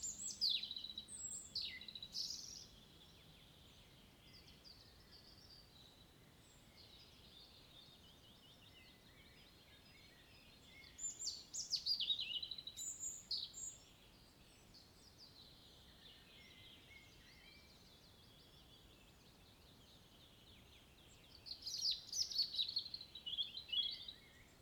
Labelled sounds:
European Robin (Erithacus rubecula)
- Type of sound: song